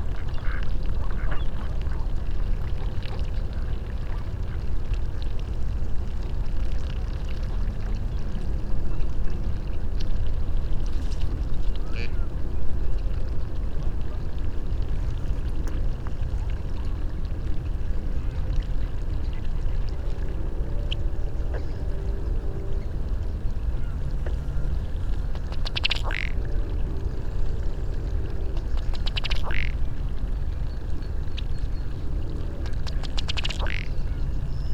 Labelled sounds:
Ruddy Duck (Oxyura jamaicensis)